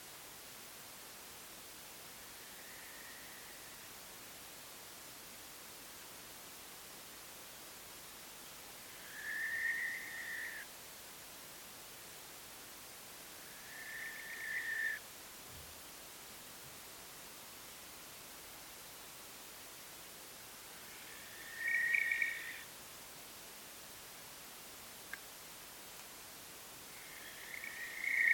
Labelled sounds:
Western Barn Owl (Tyto alba)
- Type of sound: call, flight call, nocturnal flight call
- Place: Great Britain (near Meppershall), Central Bedfordshire, England, United Kingdom
- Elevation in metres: 70
- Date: 2021-04-29 02:20
- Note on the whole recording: Recorder runs all night in garden in semi-rural Bedfordshire. Multiple calls from Barn Owl in flight